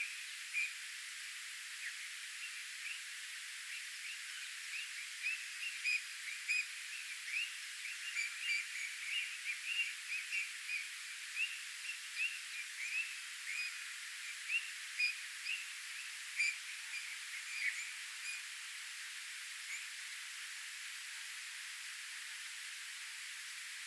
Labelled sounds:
Eurasian Bullfinch (Pyrrhula pyrrhula)
- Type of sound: call